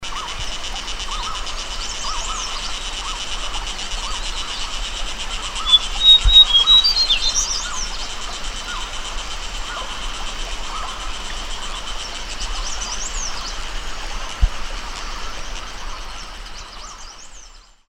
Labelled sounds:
Lesser Shortwing (Brachypteryx leucophris)
- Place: Shemgang, Bhutan
- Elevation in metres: 1200
- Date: 2010-01-05